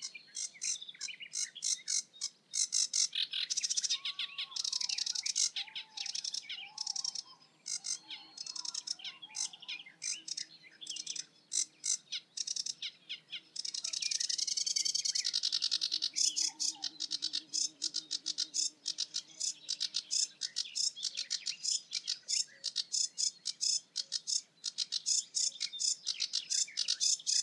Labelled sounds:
Sedge Warbler (Acrocephalus schoenobaenus)
- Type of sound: song